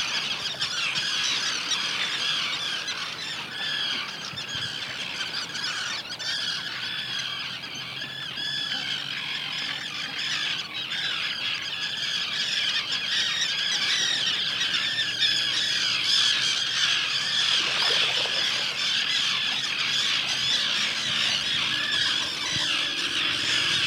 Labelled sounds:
Common Tern (Sterna hirundo)